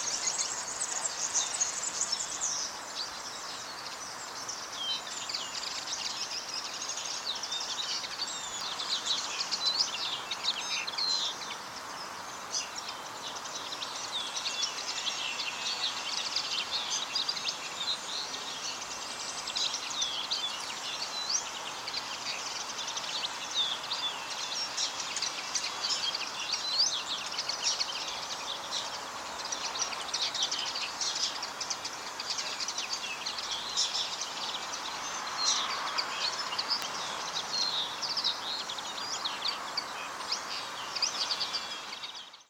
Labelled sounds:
Common Linnet (Linaria cannabina)